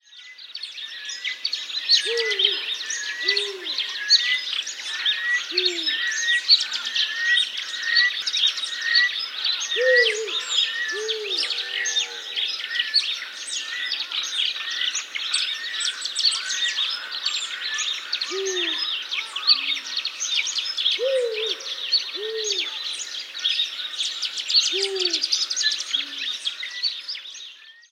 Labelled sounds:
Spotted Eagle-Owl (Bubo africanus)
- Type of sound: call, cow
- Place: City of Matlosana, Southern DC, North West, South Africa
- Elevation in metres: 1400
- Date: 2020-11-07 04:30